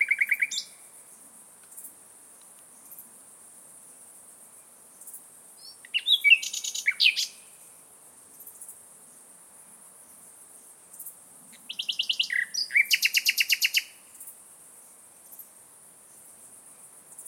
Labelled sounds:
Common Nightingale (Luscinia megarhynchos)
- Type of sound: song